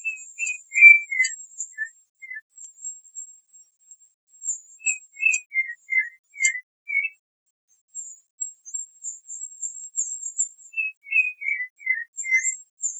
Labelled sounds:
Pale-breasted Thrush (Turdus leucomelas)
- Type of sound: call, song
- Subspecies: leucomelas
- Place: San Pedro (near Caracas), Libertador, Capital District, Venezuela
- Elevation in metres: 900
- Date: 2023-04-24 07:30
- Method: in the hand
- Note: This Bird is called Paraulata Montañera here in Venezuela which sing all the day with sunlight